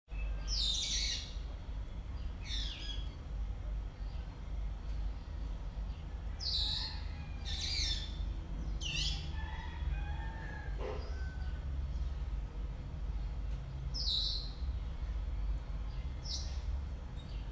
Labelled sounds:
Senegal Parrot (Poicephalus senegalus)
- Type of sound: call
- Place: Freetown, Western Area Urban, Western Area, Sierra Leone
- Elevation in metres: 40
- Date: 2018-11-09 08:00
- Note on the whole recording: Treed urban environment with rooster crowing in background